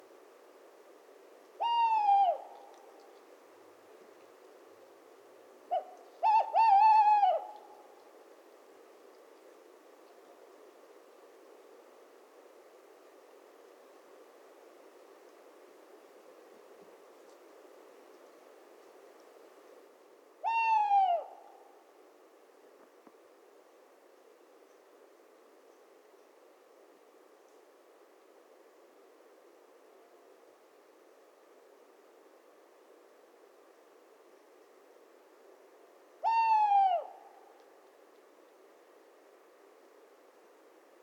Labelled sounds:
Tawny Owl (Strix aluco)
- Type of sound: song
- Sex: male
- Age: adult
- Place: Galez, Hautes-Pyrénées, Occitanie, Barran, France
- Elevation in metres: 460
- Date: 2023-01-02 23:02